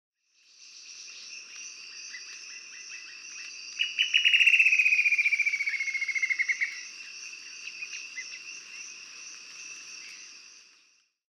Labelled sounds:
Straight-billed Woodcreeper (Dendroplex picus)
- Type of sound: song
- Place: Brownsberg, Brokopondo, Suriname
- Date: 2014-03-18 06:00
- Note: Presumably this species, rather strange in terra firme forest